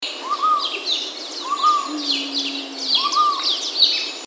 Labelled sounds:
Barred Dove (Geopelia maugeus)
- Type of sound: song
- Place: Wetar, near Naumatong Village, Maluku, Indonesia
- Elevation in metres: 15
- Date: 2013-10-21 17:11
- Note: This is the entire song phrase made by this individual